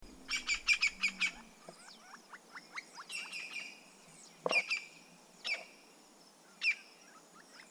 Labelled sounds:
Campo Flicker (Colaptes campestris)
- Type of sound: call
- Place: Três Lagoas, Mato Grosso do Sul, Brazil
- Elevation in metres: 320
- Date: 2013-03-21 07:00
- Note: Casa da Floresta - FNJV 29719